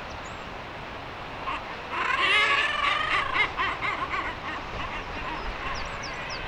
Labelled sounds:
Common Murre (Uria aalge)
- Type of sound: call
- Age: adult
- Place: Cap Fréhel, France
- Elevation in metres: 30
- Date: 2024-02-12 13:00
- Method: in the hand